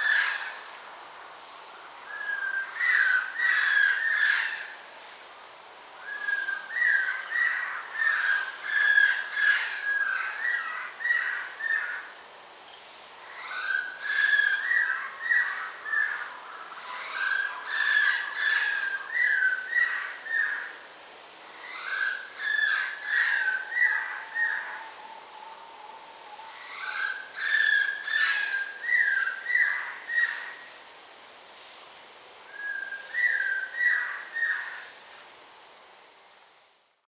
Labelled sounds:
Stork-billed Kingfisher (Pelargopsis capensis)
- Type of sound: song